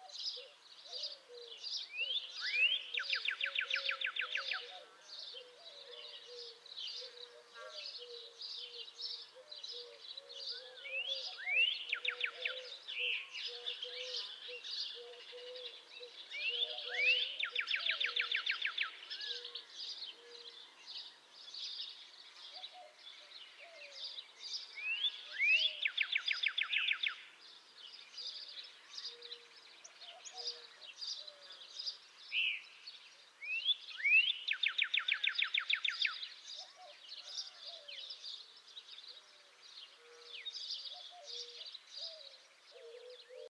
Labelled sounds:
Pyrrhuloxia (Cardinalis sinuatus)
- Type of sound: song